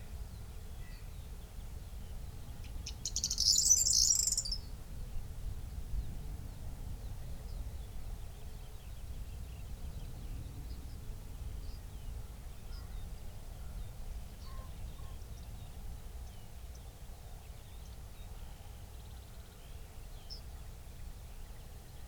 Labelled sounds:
Corn Bunting (Emberiza calandra)
- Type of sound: song